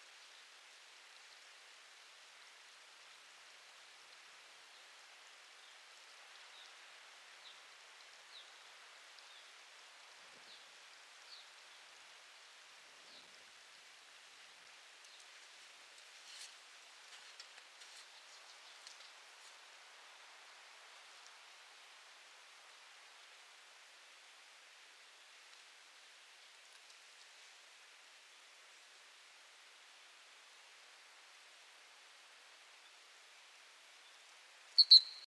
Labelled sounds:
Canyon Wren (Catherpes mexicanus)
- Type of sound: call